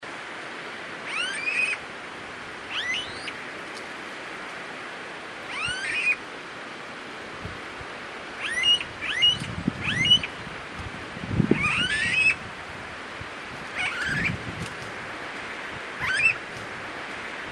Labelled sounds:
Smooth-billed Ani (Crotophaga ani)
- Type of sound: call
- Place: Cascada Velo de Novia, Zamora, Zamora Chinchipe, Ecuador
- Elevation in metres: 1545
- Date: 2011-11-15 07:30